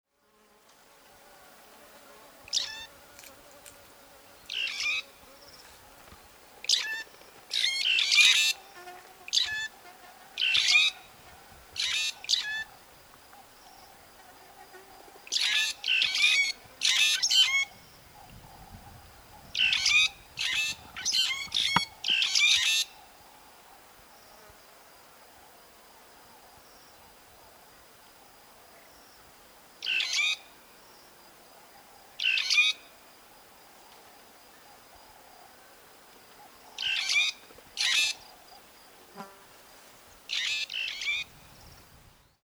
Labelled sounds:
Grey-backed Fiscal (Lanius excubitoroides)
- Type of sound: song
- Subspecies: intercedens
- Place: Trans-Nzoia County, Kenya
- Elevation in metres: 1800
- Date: 2017-12-09 10:30